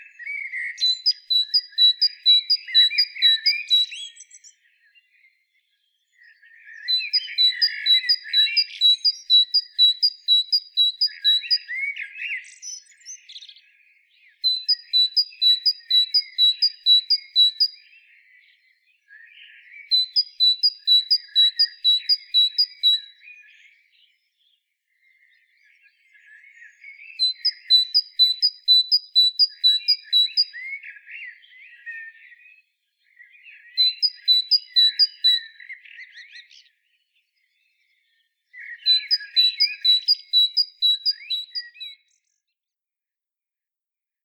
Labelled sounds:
Great Tit (Parus major)
- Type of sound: song